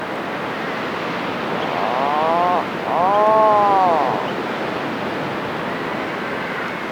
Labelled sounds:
Atlantic Puffin (Fratercula arctica)
- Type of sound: song
- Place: Westfjords Region, Iceland
- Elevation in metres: 140
- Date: 2018-07-23 22:00